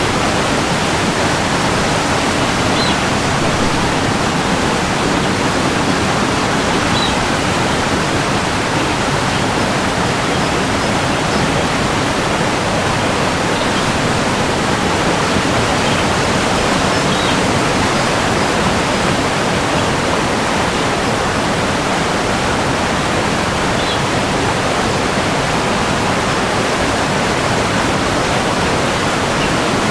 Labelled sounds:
Torrent Duck (Merganetta armata)
- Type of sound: alarm calling